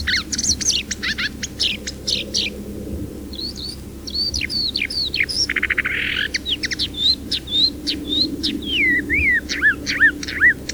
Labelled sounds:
Marsh Warbler (Acrocephalus palustris)